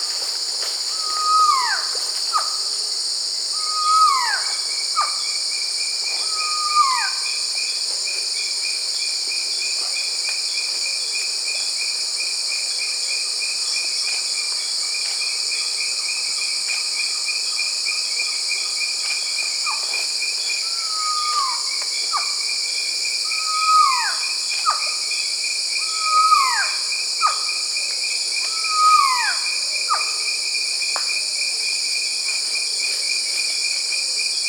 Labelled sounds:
Pavonine Quetzal (Pharomachrus pavoninus)
- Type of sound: song
- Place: Reserva Natural Palmarí, Rio Javarí, AM, Brazil
- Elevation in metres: 80
- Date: 2019-01-11 16:30